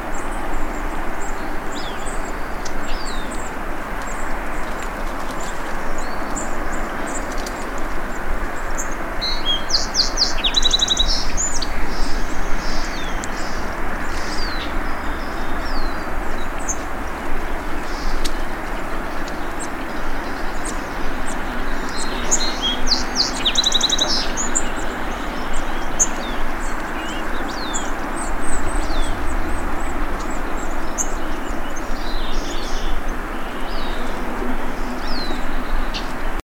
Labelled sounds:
Cooper's Hawk (Accipiter cooperii)